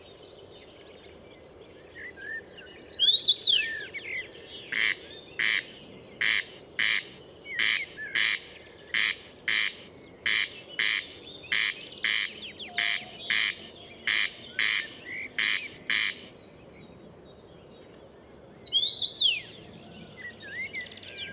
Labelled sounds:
Corn Crake (Crex crex)
- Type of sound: song